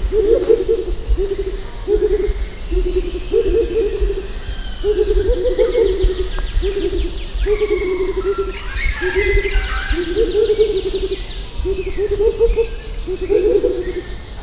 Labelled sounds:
Rufous Motmot (Baryphthengus martii)
- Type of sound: song